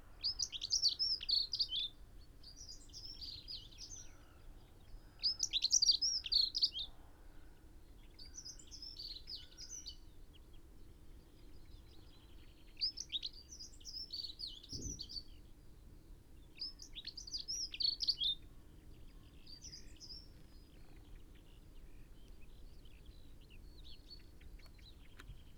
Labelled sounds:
Dunnock (Prunella modularis)
- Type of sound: song